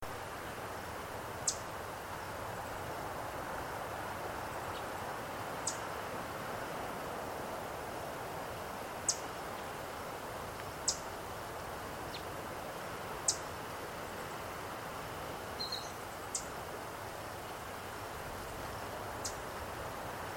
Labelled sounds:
Northern Parula (Setophaga americana)
- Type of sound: alarm call
- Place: Southwest Cay, Guanaja, Honduras
- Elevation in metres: 0
- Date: 2017-03-20 12:00